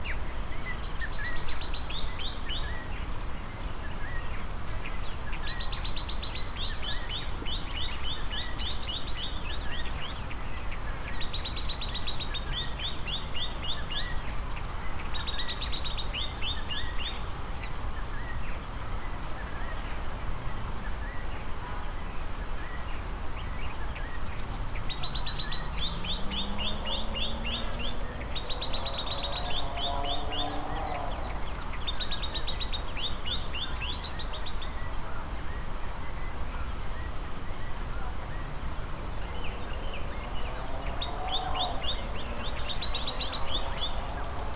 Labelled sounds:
Red-faced Cisticola (Cisticola erythrops)
- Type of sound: song
- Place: Kitwe Tailings Dam, Kitwe, Copperbelt, Zambia
- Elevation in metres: 1200
- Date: 2013-10-30 17:00